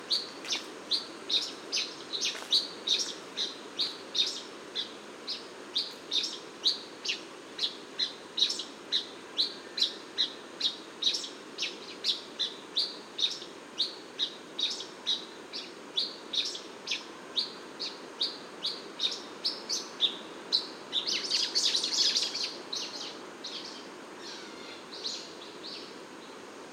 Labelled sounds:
Black Bulbul (Hypsipetes leucocephalus)
- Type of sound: call
- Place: Meishan, Taiwan
- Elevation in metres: 850
- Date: 2021-03-18 16:30